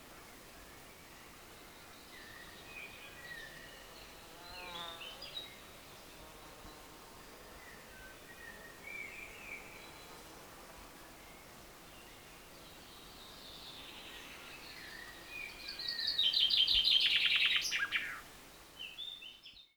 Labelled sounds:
Common Chaffinch (Fringilla coelebs)
- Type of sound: song